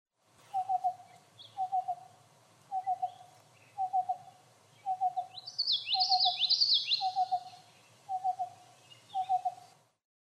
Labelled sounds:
Black-billed Cuckoo (Coccyzus erythropthalmus)
- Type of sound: song
- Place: Green Lakes, Syracuse, NY, United States
- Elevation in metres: 50
- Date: 2008-05-13